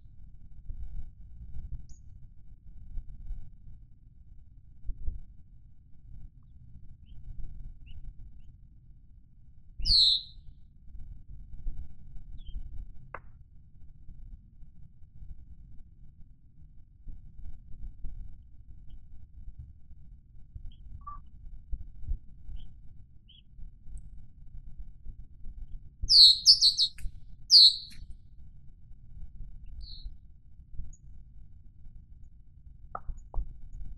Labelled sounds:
Blue Whistling Thrush (Myophonus caeruleus)
- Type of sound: call